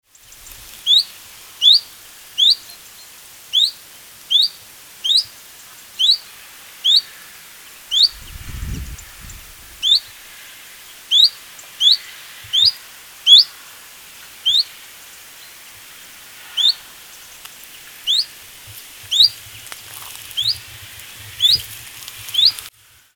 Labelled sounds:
Common Chiffchaff (Phylloscopus collybita)
- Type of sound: alarm call
- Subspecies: collybita
- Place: Kupinovik Unesco Heritage site, Stari Grad, Hvar, Croatia
- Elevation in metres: 50
- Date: 2010-10-27 11:40